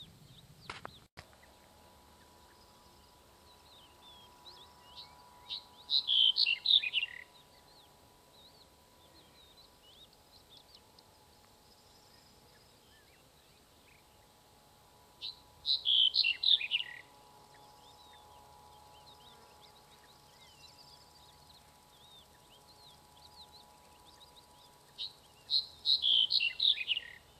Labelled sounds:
Black-headed Bunting (Emberiza melanocephala)
- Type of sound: song